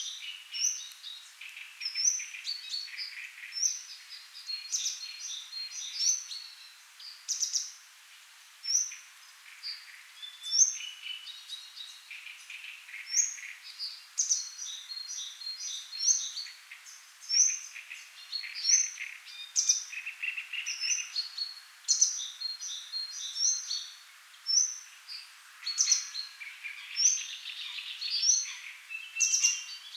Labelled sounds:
Grey Wagtail (Motacilla cinerea)